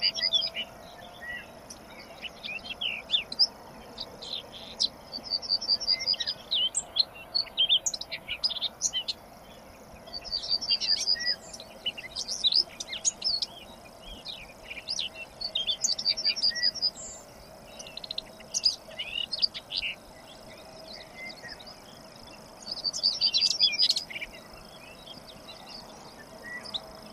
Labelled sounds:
Common Whitethroat (Curruca communis)
- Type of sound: song